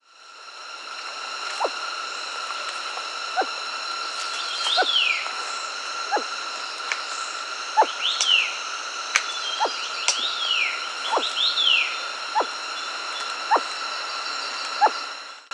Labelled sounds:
Mikado Pheasant (Syrmaticus mikado)
- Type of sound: call
- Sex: male
- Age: adult
- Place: Yushan National Park, Xinyi Township, Nantou County, Taiwan
- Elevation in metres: 2600
- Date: 2017-09-29 07:30